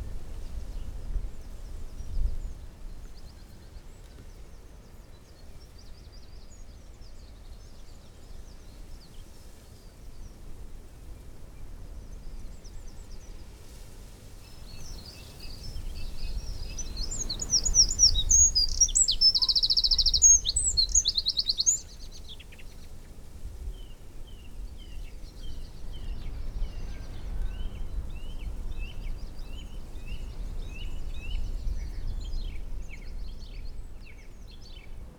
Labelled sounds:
Eurasian Wren (Troglodytes troglodytes)